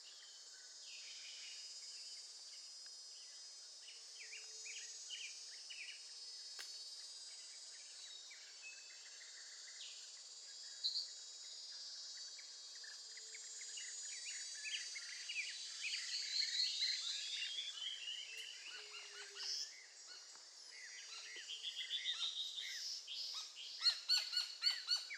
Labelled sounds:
Canyon Wren (Catherpes mexicanus)